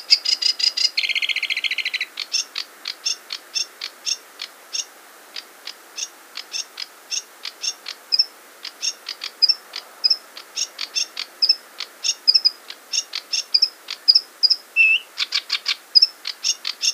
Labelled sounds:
Marsh Warbler (Acrocephalus palustris)
- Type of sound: song